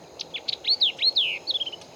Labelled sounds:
Yellow-eyed Babbler (Chrysomma sinense)
- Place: Hanchinal, Bijapur, Karnataka, India
- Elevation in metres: 550
- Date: 2020-01-07 08:00
- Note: Unable to identify this call. Call heard near edge of the lake